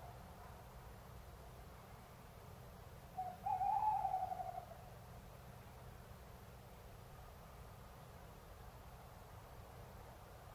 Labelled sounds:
Tawny Owl (Strix aluco)
- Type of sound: song